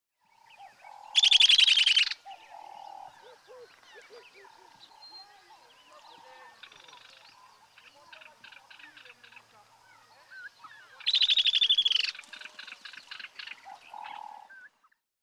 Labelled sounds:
Spectacled Weaver (Ploceus ocularis)
- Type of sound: song
- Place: River wetland east of Mbala, Northern province, Zambia
- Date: 2016-09-16 09:30